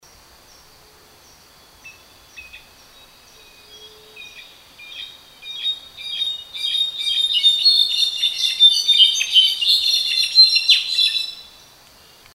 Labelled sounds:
Brown-backed Solitaire (Myadestes occidentalis)
- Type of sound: call, song
- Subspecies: oberholseri
- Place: Finca Las Nubes, bridge over river gulley, Guatemala
- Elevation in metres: 1300
- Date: 2013-03-06 11:00
- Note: Close bird near the bridge in thick cover and primary forest